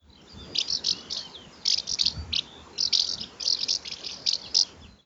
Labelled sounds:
Common House Martin (Delichon urbicum)
- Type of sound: call
- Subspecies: urbicum
- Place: Närsholmens fyr, Gotland, Gotlands län, Sweden
- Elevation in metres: 3
- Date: 2012-05-22 10:30
- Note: Adults in flight close to colony